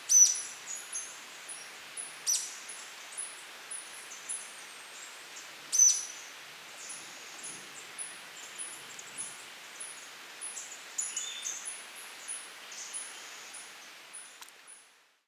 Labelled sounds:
Rufous-breasted Flycatcher (Leptopogon rufipectus)
- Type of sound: call